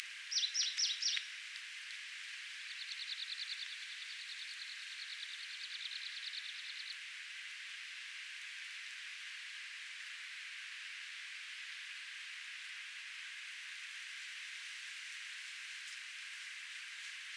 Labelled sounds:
Dusky Warbler (Phylloscopus fuscatus)
- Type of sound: song
- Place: Baikal Ringing Station, Tankhoy, Irkutsk, Russian Federation
- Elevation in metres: 440
- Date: 2018-06-06 08:04